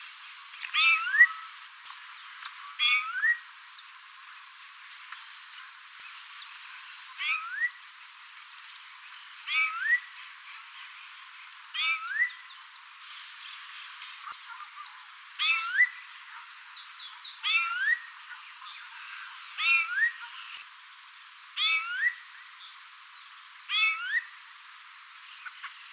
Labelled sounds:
Rufous-bellied Thrush (Turdus rufiventris)
- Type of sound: call, dawn song
- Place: José de la Quintana, Santa María, Córdoba, Argentina
- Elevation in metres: 500
- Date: 2023-07-28 18:00